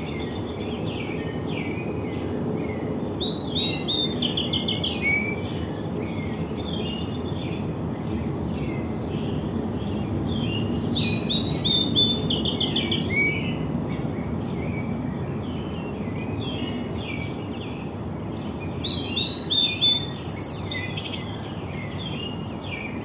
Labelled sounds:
Song Sparrow (Melospiza melodia)
- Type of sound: song